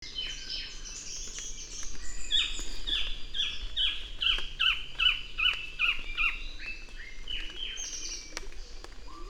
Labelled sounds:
Yellow-spotted Honeyeater (Meliphaga notata)
- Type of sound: song
- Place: Kingfisher Park, Julatten Atherton Tableland Qld, Australia
- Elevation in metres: 420
- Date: 2011-11-08 05:00